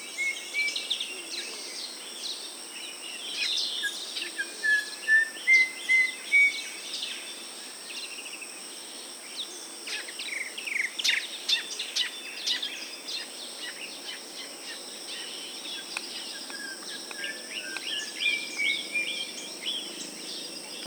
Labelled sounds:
Cinnamon-tailed Fantail (Rhipidura fuscorufa)